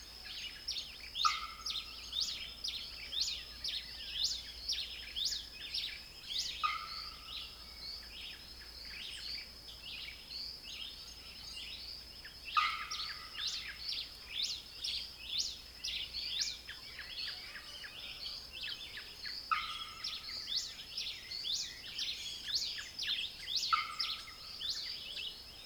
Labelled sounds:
Grey Pileated Finch (Coryphospingus pileatus)
- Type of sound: song
- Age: adult
- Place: Porto Franco, Maranhão Ecopousada Brasil, Brazil
- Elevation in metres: 280
- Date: 2022-12-01 5:52
- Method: in the hand